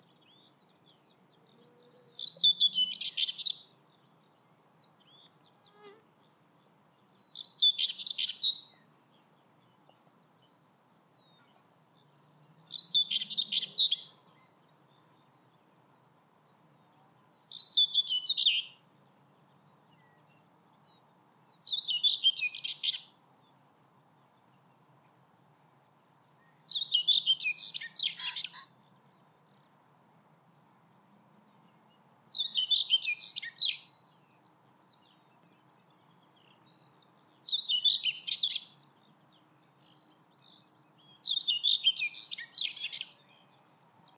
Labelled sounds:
Common Whitethroat (Curruca communis)
- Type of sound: song
- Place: Dahme-Spreewald (near Bestensee), Brandenburg, Germany
- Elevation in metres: 40
- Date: 2022-05-11 06:29